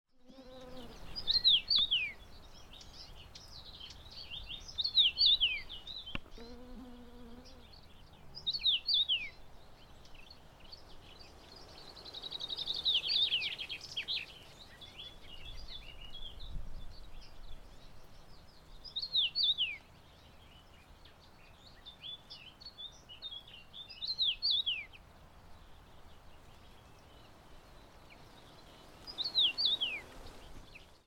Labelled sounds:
Common Rosefinch (Carpodacus erythrinus)
- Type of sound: song
- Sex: male
- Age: adult
- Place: Grenen, Skagen, Frederikshavn Municipality, North Denmark Region, Denmark
- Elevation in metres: 0
- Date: 2022-06-08 07:00